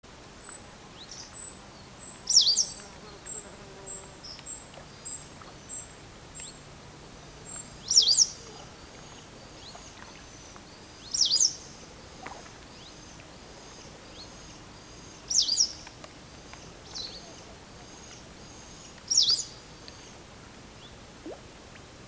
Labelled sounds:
White Wagtail (Motacilla alba)
- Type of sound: call, song
- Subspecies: alba
- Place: Yurinskiy Rayon, Mari El Republic, Russian Federation
- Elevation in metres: 70
- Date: 2019-08-21 10:30